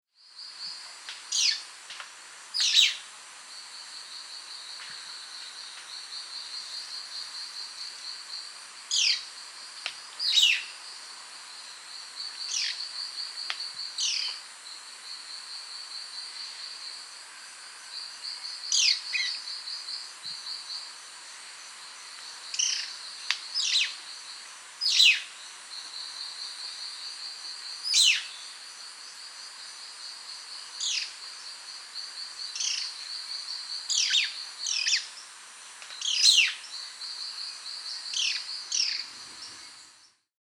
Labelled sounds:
Orange-collared Manakin (Manacus aurantiacus)
- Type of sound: call
- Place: Esquinas lodge, Piedras Blancas NP, Puntarenas, Costa Rica
- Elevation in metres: 100
- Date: 2010-03-21 14:30